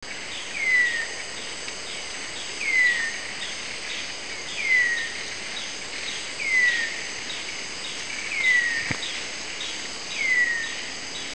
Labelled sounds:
Slaty-capped Shrike-Vireo (Vireolanius leucotis)
- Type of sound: song
- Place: Loboyoc, N of Puerto Maldonado (Madre de Dios), Peru
- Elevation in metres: 250
- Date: 2008-07-22 15:00